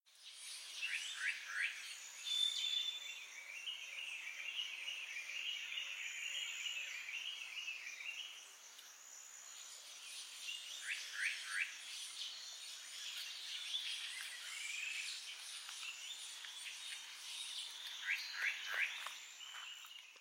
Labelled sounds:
Finsch's Rufous Thrush (Stizorhina finschi)
- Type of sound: call
- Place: Parc National de la Forêt du Banco, Abidjan, Ivory Coast
- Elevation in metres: 30
- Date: 2015-08-01 08:00